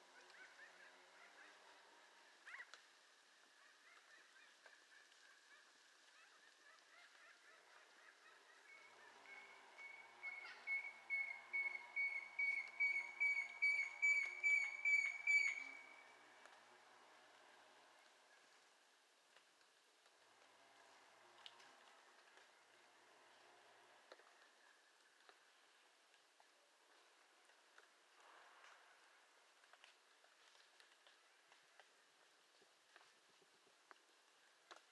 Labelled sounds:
Eared Quetzal (Euptilotis neoxenus)
- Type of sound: song